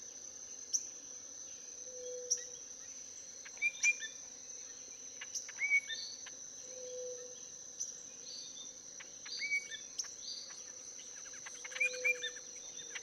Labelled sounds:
Velvet-fronted Grackle (Lampropsar tanagrinus)